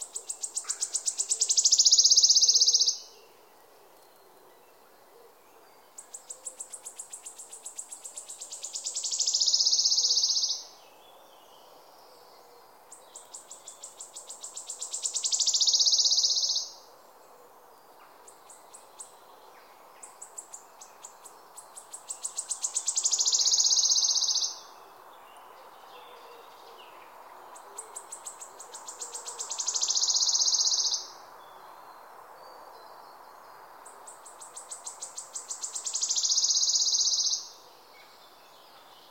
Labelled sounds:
Wood Warbler (Phylloscopus sibilatrix)
- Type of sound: song